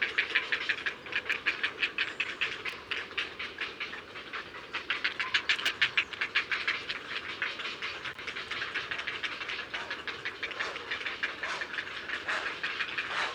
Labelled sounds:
Grey Heron (Ardea cinerea)
- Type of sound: call